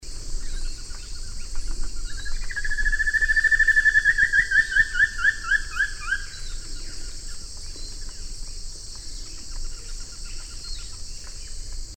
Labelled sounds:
Buff-throated Woodcreeper (Xiphorhynchus guttatus)
- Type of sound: song
- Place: 10km southeast of Borba, AM, Brazil
- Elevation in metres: 40
- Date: 2004-08-11 16:22